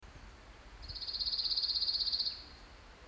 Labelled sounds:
Cirl Bunting (Emberiza cirlus)
- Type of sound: call, song
- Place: Tierra de Alba, Salamanca (near Alba de Tormes), Salamanca, Castilla y León, Spain
- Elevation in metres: 800
- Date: 2022-08-07 10:30